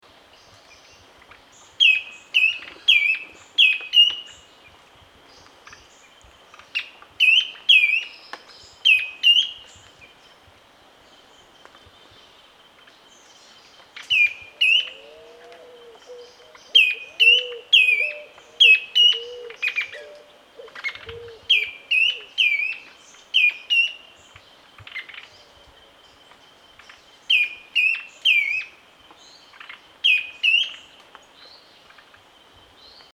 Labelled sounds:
Greenish Schiffornis (Schiffornis virescens)
- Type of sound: song
- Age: adult
- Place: São José dos Campos, São Paulo, Brazil
- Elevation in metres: 750
- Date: 2020-06-02 07:30